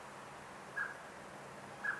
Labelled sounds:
Northern Pintail (Anas acuta)
- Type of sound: flight call, nocturnal flight call
- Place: Bidasoaldea (near Hondarribia), Gipuzkoa, Euskadi, Spain
- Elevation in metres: 10
- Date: 2021-05-02 23:30